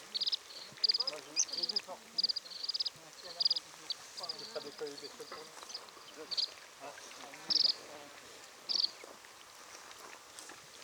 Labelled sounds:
Temminck's Stint (Calidris temminckii)
- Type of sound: flight call
- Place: Tsagaan Burgaasanii Hüryee, Zereg, Khovd, Mongolia
- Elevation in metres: 1100
- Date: 2022-09-02 17:30